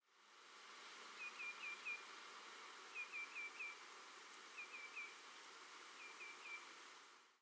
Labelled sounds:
Common Greenshank (Tringa nebularia)
- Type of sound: nocturnal flight call
- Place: Coulaines, Sarthe, Pays de la Loire, France
- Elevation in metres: 50
- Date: 2022-05-06 01:00